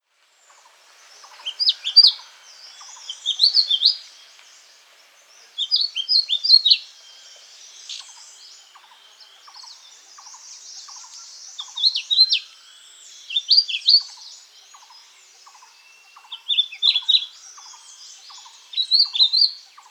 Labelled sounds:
Whistler's Warbler (Phylloscopus whistleri)
- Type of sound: song
- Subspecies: whistleri
- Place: Kathmandu, Shivapuri Reserve, Nepal
- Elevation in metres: 1650
- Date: 2023-03-24 06:52